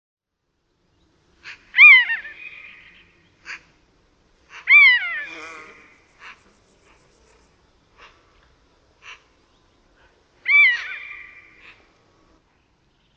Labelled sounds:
Common Buzzard (Buteo buteo)
- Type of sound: call
- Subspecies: buteo
- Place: Kullen, Skåne County, Sweden
- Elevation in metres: 80
- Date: 2013-09-13 12:00
- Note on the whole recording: Adult calling while soaring